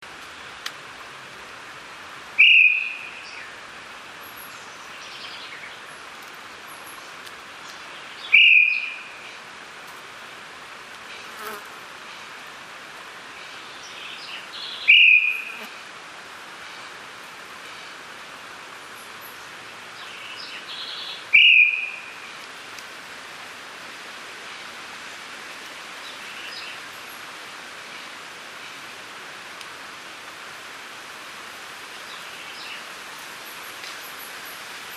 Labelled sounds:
Brown Tinamou (Crypturellus obsoletus)
- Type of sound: call
- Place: Urussanga, Santa Catarina, Brazil
- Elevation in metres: 60
- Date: 2011-10-08 16:00